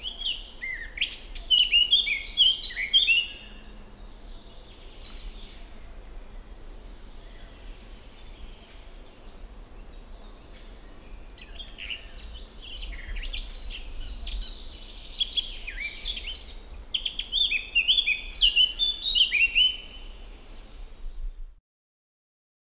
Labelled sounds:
Eurasian Blackcap (Sylvia atricapilla)
- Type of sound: song